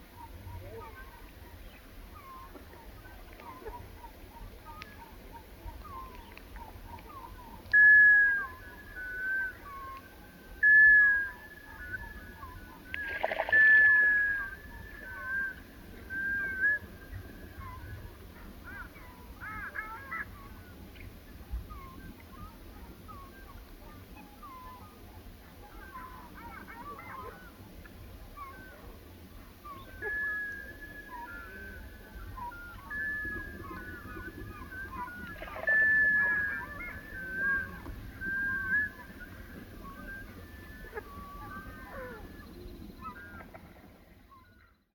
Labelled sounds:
Black Scoter (Melanitta americana)
- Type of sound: song